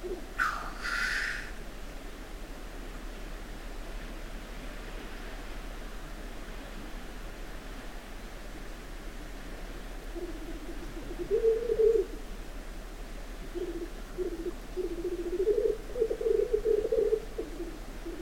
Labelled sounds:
Black Grouse (Lyrurus tetrix)